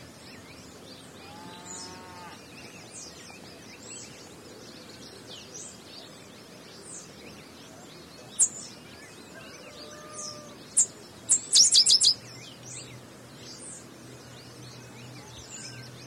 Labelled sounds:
Pale-headed Brushfinch (Atlapetes pallidiceps)
- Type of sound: subsong